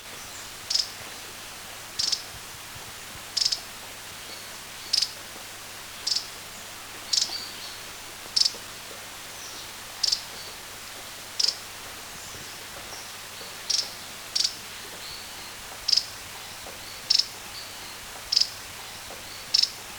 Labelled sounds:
Grey-bellied Tesia (Tesia cyaniventer)
- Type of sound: call
- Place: Tendy Falls (near Godawari), Bagmati, Central Development Region, Nepal
- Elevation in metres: 1700
- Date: 1986-12-26 12:30
- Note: One in dense vegetation along stream in shady ravine at foot of mountain at 1650m